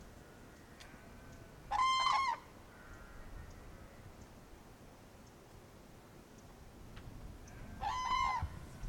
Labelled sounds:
Common Crane (Grus grus)
- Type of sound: flight call
- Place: Cherwell District (near Oddington), Oxfordshire, England, United Kingdom
- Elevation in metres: 60
- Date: 2022-07-31 08:04
- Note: Meadows. 2 birds flying above recordist. No edit